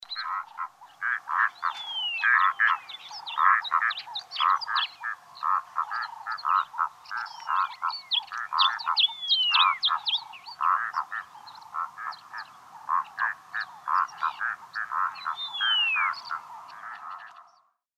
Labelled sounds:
Karoo Korhaan (Eupodotis vigorsii)
- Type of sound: song
- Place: NE of Calvinia, Northern Cape, South Africa
- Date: 2017-09-20 07:00